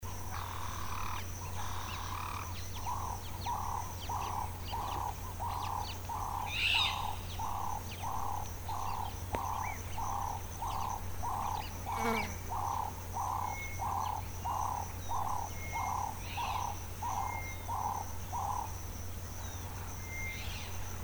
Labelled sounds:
Ring-necked Dove (Streptopelia capicola)
- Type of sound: call
- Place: Mahove Tent Camp, Gonarezhou National Park, Zimbabwe
- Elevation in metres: 170
- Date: 2016-06-28 06:00
- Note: Excitement call. Similar to landing call but much longer